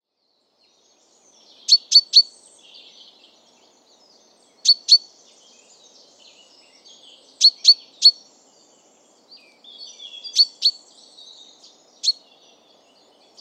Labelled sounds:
Common Chaffinch (Fringilla coelebs)
- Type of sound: call
- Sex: female
- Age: adult
- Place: Embalse da Fervenza, Brandomil, Zas, Galicia, Spain
- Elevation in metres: 280
- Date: 2024-04-13 12:30
- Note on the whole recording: SNR 56 dB